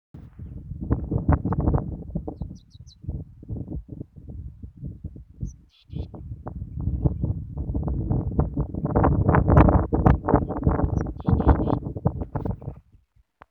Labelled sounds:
White-bellied Tit (Melaniparus albiventris)
- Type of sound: call
- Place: kwakilusu, oloitoktok, Kenya
- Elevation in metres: 1400
- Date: 2018-09-22 10:27